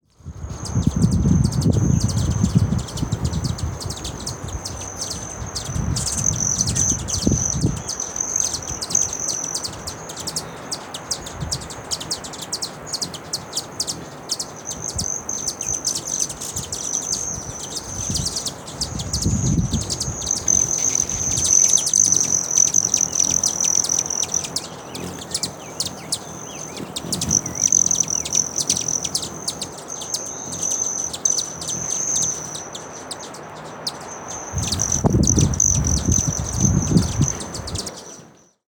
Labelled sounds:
Broad-tailed Hummingbird (Selasphorus platycercus)
- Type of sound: call, flight call
- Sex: female, male
- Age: adult
- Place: Lyons, Boulder County, Colorado, United States
- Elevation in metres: 1900
- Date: 2022-06-15 14:28
- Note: about 20 or more males and female were coming into all the feeders